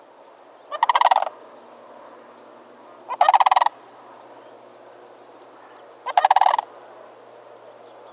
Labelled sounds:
Sandhill Crane (Antigone canadensis)
- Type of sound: call
- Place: Hayden, Routt County, Colorado, United States
- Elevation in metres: 2000
- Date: 2015-09-12 07:04